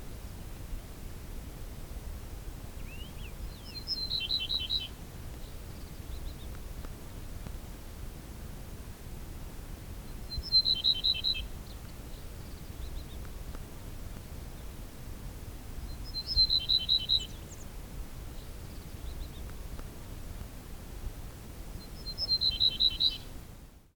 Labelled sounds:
Grey-necked Bunting (Emberiza buchanani)
- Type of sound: song